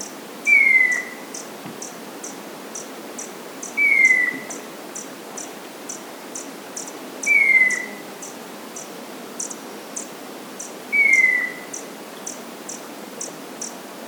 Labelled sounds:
Rufous-faced Antpitta (Grallaria erythrotis)
- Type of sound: call